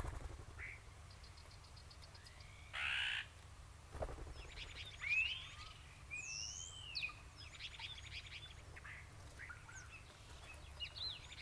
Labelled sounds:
Iberian Magpie (Cyanopica cooki)